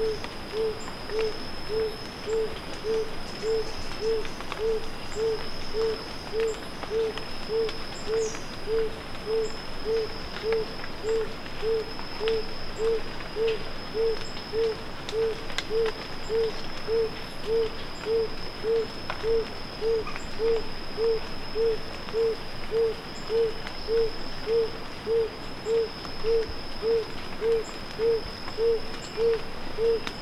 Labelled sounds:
Bronze Ground Dove (Pampusana beccarii)
- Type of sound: song